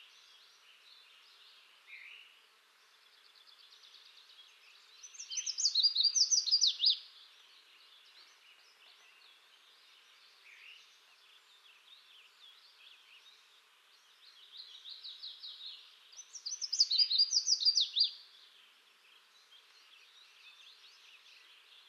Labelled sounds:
Red-faced Warbler (Cardellina rubrifrons)
- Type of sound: song